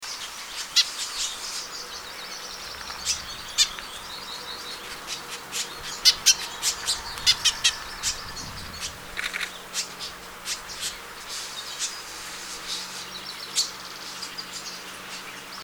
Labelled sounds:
Lesser Goldfinch (Spinus psaltria)
- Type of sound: call
- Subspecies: psaltria
- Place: Camino La Petaca, Concordia, Sinaloa, Mexico
- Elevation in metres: 1600
- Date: 2015-04-15 15:36